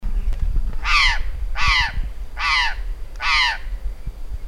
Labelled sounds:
Curl-crested Jay (Cyanocorax cristatellus)
- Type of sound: call
- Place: Córrego Batalha, Guarda-Mor, Minas Gerais, Brazil
- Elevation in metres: 950
- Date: 2008-09-24 07:30